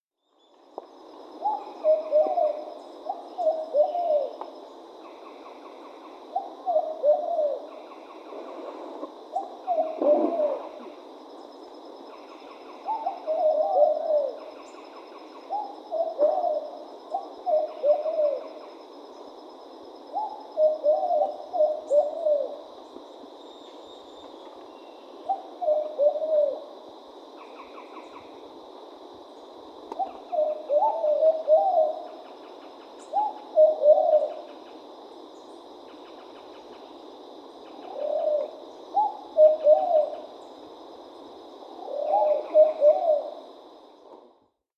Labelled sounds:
Plumbeous Pigeon (Patagioenas plumbea)
- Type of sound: song
- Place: Abra Patricia road, San Martín, Peru
- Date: 2007-12-29 16:45
- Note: ID certainty 100%. (Archiv. tape 523 side A track 161 seq. A)